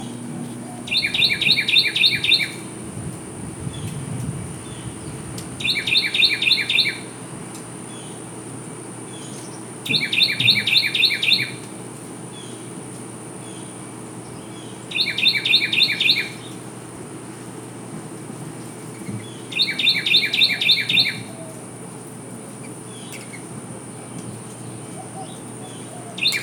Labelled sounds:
Carolina Wren (Thryothorus ludovicianus)
- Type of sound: song
- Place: Cherokee @ Camelia, Baton Rouge, East Baton Rouge Parish, Louisiana, United States
- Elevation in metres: 20
- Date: 2017-03-09 09:00